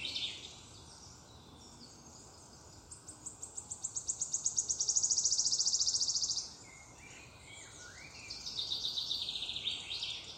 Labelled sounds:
Wood Warbler (Phylloscopus sibilatrix)
- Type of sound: song